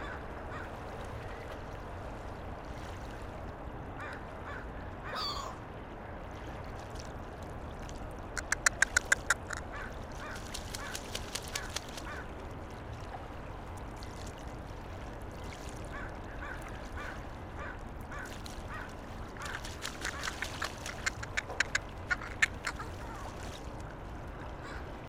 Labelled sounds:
American Crow (Corvus brachyrhynchos)
- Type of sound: call